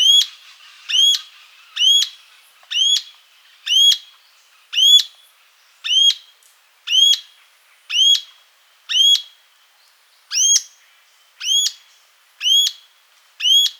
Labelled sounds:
Rufous-tailed Jacamar (Galbula ruficauda)
- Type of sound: song